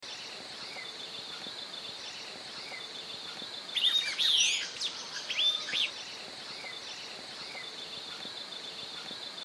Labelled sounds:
Crested Black Tyrant (Knipolegus lophotes)
- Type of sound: flight call
- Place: Viçosa, Minas Gerais, Brazil
- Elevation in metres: 950
- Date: 2013-09-08 06:30